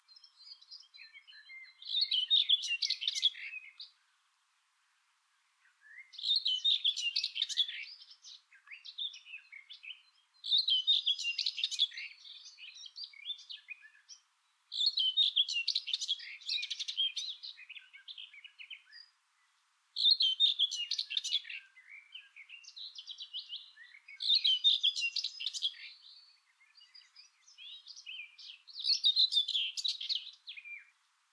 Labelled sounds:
Common Whitethroat (Curruca communis)
- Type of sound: song
- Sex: male
- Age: adult
- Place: Dahme-Spreewald (near Heidesee), Brandenburg, Germany
- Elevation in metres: 40
- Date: 2023-05-16 05:47